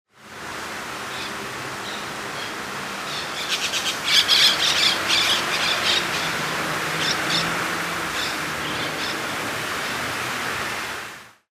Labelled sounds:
White-winged Parakeet (Brotogeris versicolurus)
- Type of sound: flight call
- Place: Ocean Bank, Miami, Miami-Dade County, Florida, United States
- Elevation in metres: 0
- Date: 2016-04-23 14:40
- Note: five took flight